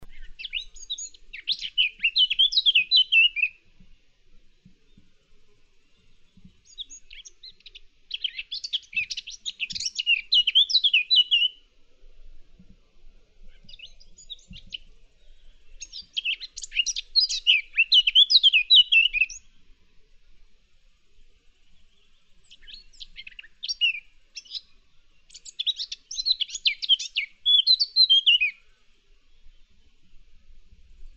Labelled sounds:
Eurasian Blackcap (Sylvia atricapilla)
- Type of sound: song
- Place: Bocchigliero, Cosenza, Calabria, Italy
- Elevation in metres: 900
- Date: 2012-06-29 09:30